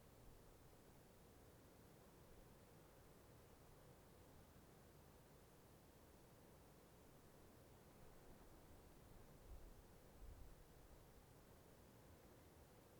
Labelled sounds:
Western Barn Owl (Tyto alba)
- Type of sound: call